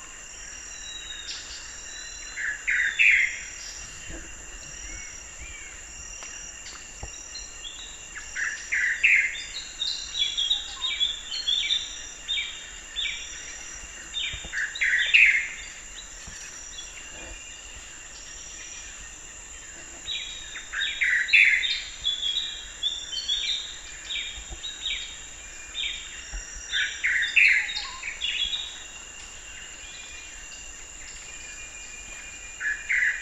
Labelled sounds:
Yellow-bearded Greenbul (Criniger olivaceus)
- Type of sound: song